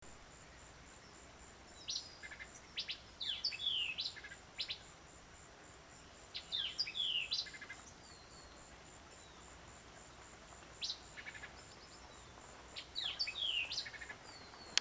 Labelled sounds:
White-eyed Vireo (Vireo griseus)
- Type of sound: song
- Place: Amatique Bay Resort & Marina, Izabal, Guatemala
- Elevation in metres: 10
- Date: 2015-03-08 08:34